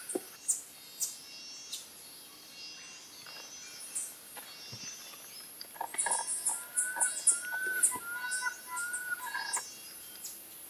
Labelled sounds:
Blue-necked Tanager (Stilpnia cyanicollis)
- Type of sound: song
- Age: adult
- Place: Santa Carmem, Mato Grosso, Rio Azul, Brazil
- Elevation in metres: 320
- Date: 2022-09-23 16:23
- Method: in the hand